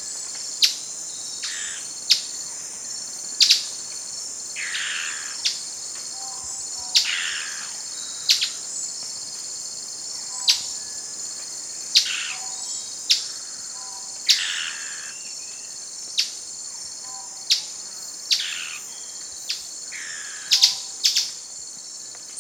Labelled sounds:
Hairy-crested Antbird (Rhegmatorhina melanosticta)